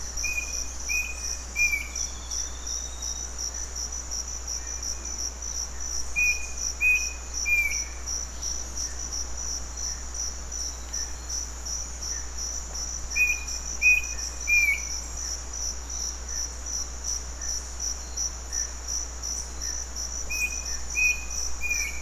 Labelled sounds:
Chestnut-backed Antbird (Poliocrania exsul)
- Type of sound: song
- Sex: male
- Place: Reserva Natural Cañon del Río Claro “ El Refugio”, Antioquia, Colombia
- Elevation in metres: 350
- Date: 2012-09-06 06:30
- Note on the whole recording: Interior de bosque.Reference:OHM100_0169